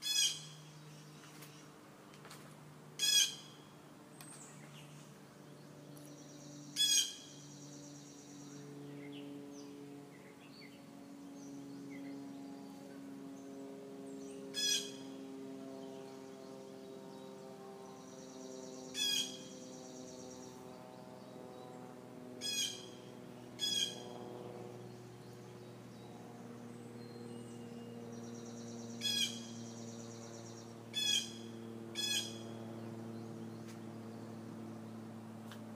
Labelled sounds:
Blue Jay (Cyanocitta cristata)
- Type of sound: call